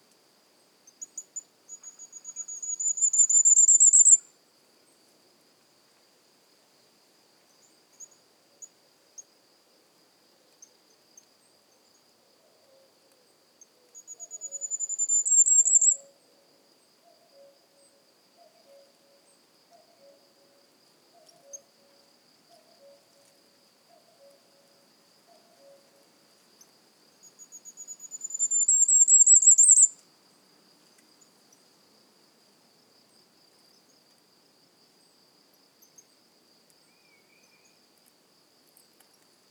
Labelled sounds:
Common Firecrest (Regulus ignicapilla)
- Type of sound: song